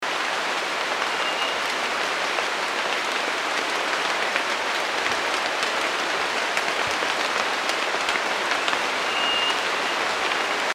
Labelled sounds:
Tawny-crowned Greenlet (Tunchiornis ochraceiceps)
- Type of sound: song
- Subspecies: rubrifrons
- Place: Parauapebas, Para, Brazil
- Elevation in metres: 440
- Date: 2020-03-11 07:00